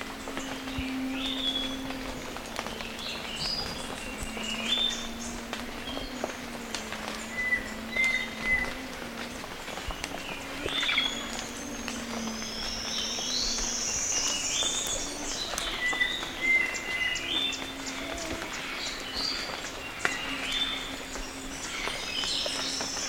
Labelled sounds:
Three-striped Warbler (Basileuterus tristriatus)